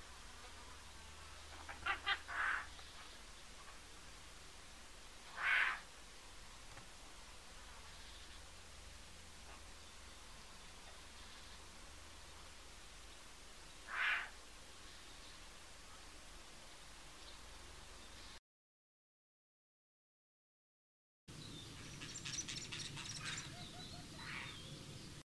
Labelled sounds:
Eurasian Hoopoe (Upupa epops)
- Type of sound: call